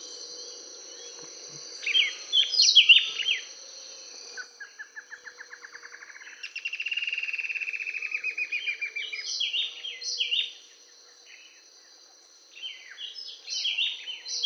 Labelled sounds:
Straight-billed Woodcreeper (Dendroplex picus)
- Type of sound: song